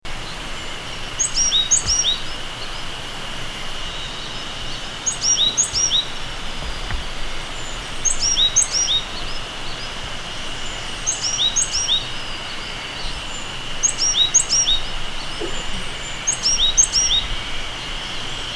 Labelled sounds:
Yellow-bellied Tit (Pardaliparus venustulus)
- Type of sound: song
- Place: Foping Nature Reserve, Qinling Mountains, Shaanxi, China
- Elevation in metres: 1700
- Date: 2012-05-19 14:30